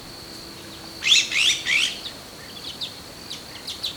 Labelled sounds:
Iberian Magpie (Cyanopica cooki)
- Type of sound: flight call
- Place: Santiago (near Tavira), Tavira, Faro, Portugal
- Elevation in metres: 10
- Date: 2019-04-16 19:26